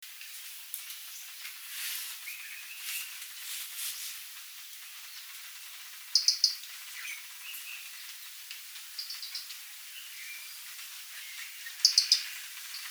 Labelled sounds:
Tickell's Blue Flycatcher (Cyornis tickelliae)
- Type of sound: call
- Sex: male
- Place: Sholur, Nilgiris, Tamil Nadu, India
- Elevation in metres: 1000
- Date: 2018-02-08 12:00
- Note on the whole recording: Male was 2 meters above ground on edge of bamboo stand with female about 3 meters away